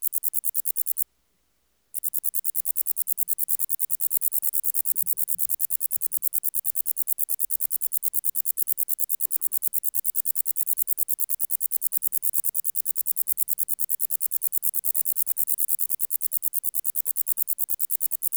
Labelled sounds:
Croatian Meadow Bush-cricket (Bicolorana kraussi)
- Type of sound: calling song